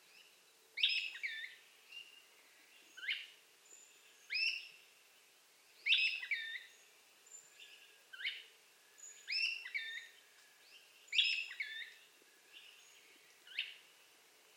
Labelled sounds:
Nutting's Flycatcher (Myiarchus nuttingi)